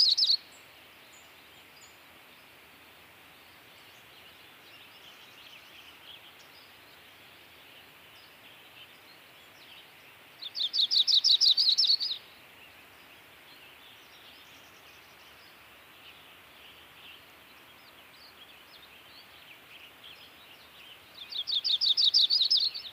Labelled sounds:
Audubon's Warbler (Setophaga auduboni)
- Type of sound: song